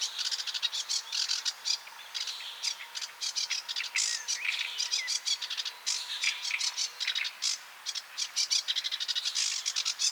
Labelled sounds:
Sedge Warbler (Acrocephalus schoenobaenus)
- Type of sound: song